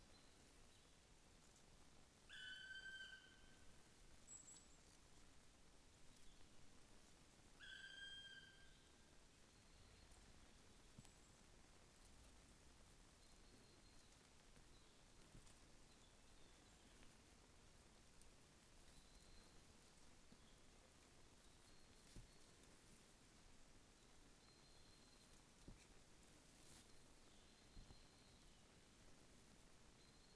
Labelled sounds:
Black Woodpecker (Dryocopus martius)
- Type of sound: call
- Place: Plavecké Podhradie, Malacky District, Bratislava Region, Slovakia
- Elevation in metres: 440
- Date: 2022-03-27 13:00